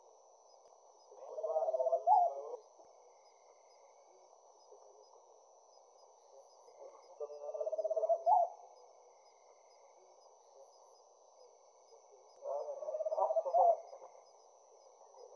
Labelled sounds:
Tropical Screech Owl (Megascops choliba)
- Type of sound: song
- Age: adult
- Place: Curimagua, Petit, Falcón, Venezuela
- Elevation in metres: 1200
- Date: 2023-09-30 09:00